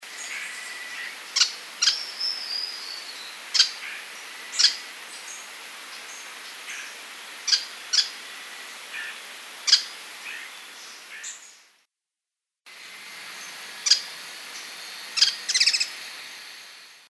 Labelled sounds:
Oustalet's Tyrannulet (Phylloscartes oustaleti)
- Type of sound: call, song
- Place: Boraceia Biological Station, SP state, Brazil
- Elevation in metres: 825
- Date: 2000-04-05 11:53